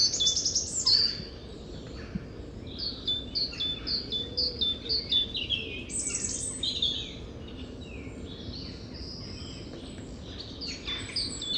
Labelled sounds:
Great Tit (Parus major)
- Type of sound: song
- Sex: male
- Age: adult
- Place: Great Britain (near Sully), Vale of Glamorgan, Wales, United Kingdom
- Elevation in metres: 10
- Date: 2024-03-05 10:20